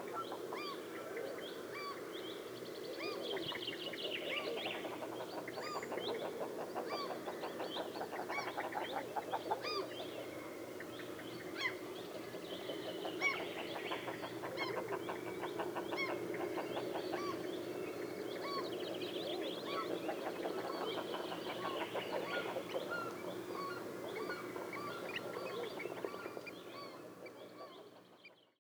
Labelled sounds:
Common Eider (Somateria mollissima)
- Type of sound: call